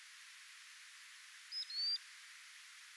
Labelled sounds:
Common Sandpiper (Actitis hypoleucos)
- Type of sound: nocturnal flight call
- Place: Marki, powiat wołomiński, mazowieckie, Poland
- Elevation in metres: 80
- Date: 2021-08-08 03:00